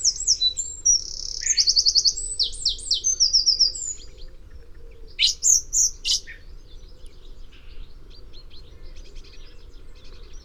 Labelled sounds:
Common Blackbird (Turdus merula)
- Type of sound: call